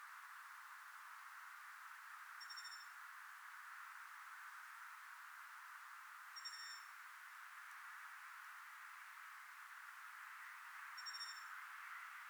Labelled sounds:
Long-eared Owl (Asio otus)
- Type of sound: begging call